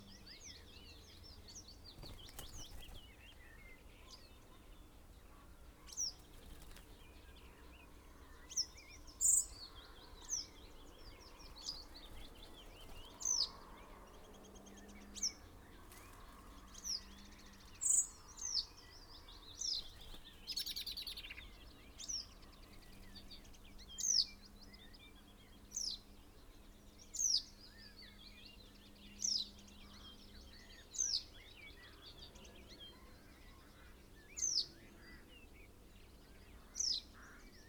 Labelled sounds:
Western Yellow Wagtail (Motacilla flava)
- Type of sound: call, flight call, song
- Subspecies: flavissima
- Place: Ryedale District (near Helperthorpe), North Yorkshire, England, United Kingdom
- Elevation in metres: 80
- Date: 2010-04-26 06:24